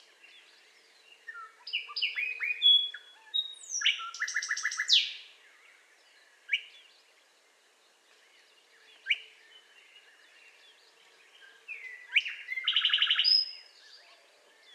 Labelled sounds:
Sinaloa Wren (Thryophilus sinaloa)
- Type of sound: song